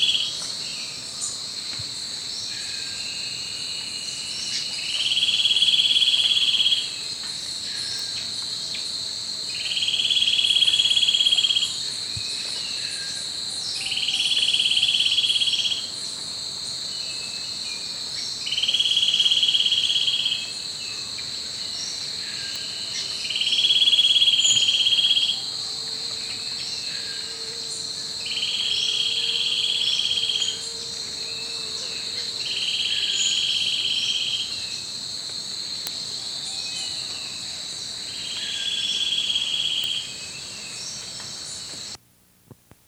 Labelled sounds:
Trilling Gnatwren (Ramphocaenus melanurus)
- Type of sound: song